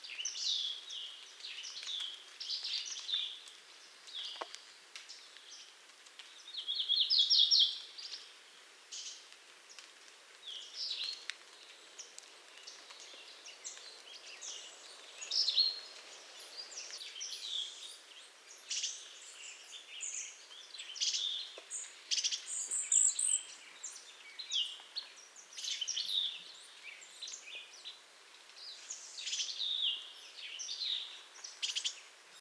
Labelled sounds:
Mexican Chickadee (Poecile sclateri)
- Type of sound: call